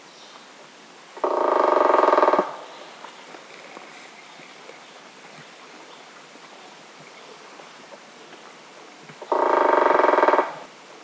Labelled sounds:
Pale-headed Woodpecker (Gecinulus grantia)
- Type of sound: drumming
- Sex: male
- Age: adult
- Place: Near Km 14, Mishmi Hills, Arunachal Pradesh, India
- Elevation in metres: 750
- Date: 2024-02-09 07:00
- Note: drumming on bamboo